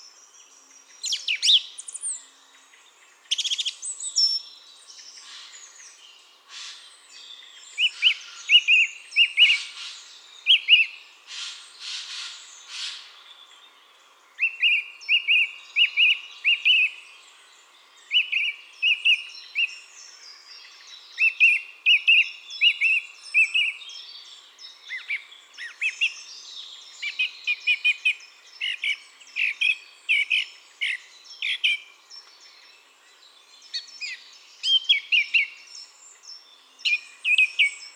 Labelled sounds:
Song Thrush (Turdus philomelos)
- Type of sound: song